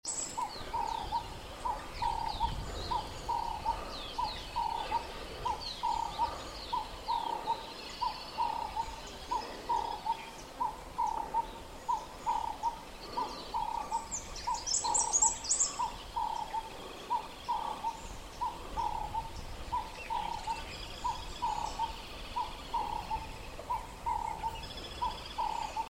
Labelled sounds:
Ring-necked Dove (Streptopelia capicola)
- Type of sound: song
- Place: lac Boundouni, Mwali, Comoros
- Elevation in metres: 240
- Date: 2014-12-10 09:30
- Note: Calling strongly for some time